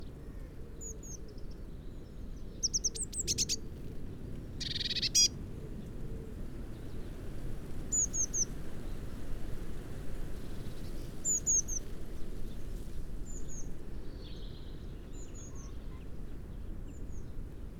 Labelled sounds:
Eurasian Blue Tit (Cyanistes caeruleus)
- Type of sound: call
- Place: Ryedale District (near West Lutton), North Yorkshire, England, United Kingdom
- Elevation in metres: 100
- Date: 2016-03-26 07:21
- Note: Blue tit calls ... not filtered ... parabolic ... background noise ... very windy ... bird scarers